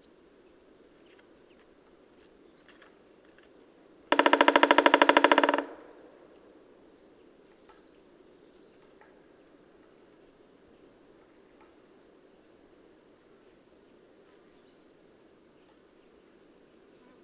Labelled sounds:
Eurasian Three-toed Woodpecker (Picoides tridactylus)
- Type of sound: drumming